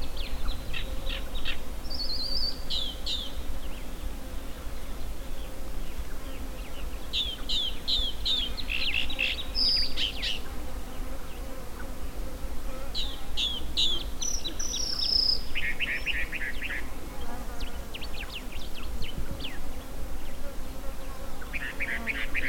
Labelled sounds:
Chalk-browed Mockingbird (Mimus saturninus)
- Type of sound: song